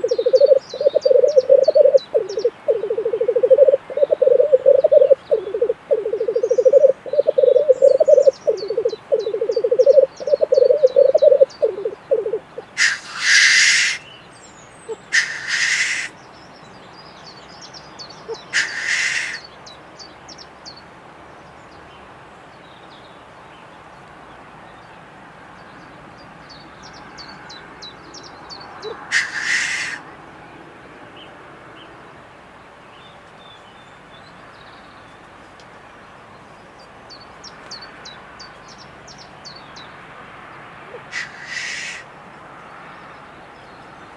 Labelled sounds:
Black Grouse (Lyrurus tetrix)
- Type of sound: song